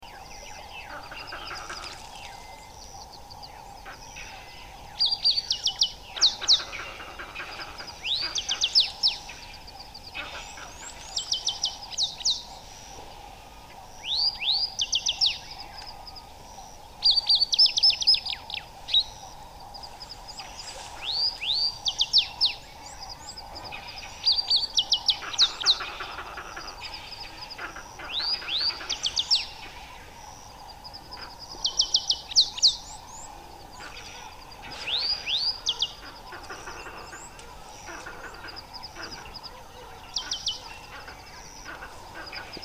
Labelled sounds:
African Pied Wagtail (Motacilla aguimp)
- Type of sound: song
- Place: South Luangwa National Park Lodge, Zambia
- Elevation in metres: 510
- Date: 2006-09-07 15:00
- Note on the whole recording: Vervet Monkeys giving alarm call in back